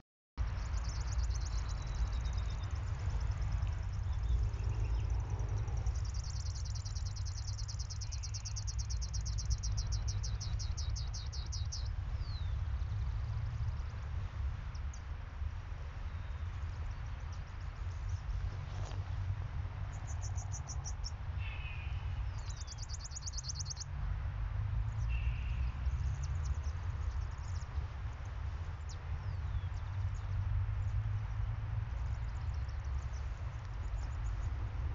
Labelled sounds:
Grassland Yellow Finch (Sicalis luteola)
- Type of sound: song
- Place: Humedal Guaymaral (near Bogotá), Bogotá, Colombia
- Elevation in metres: 2500
- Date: 2021-03-15 07:30